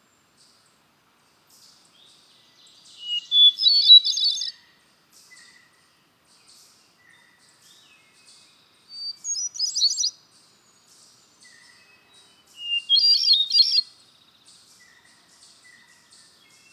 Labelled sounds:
Hermit Thrush (Catharus guttatus)
- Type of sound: song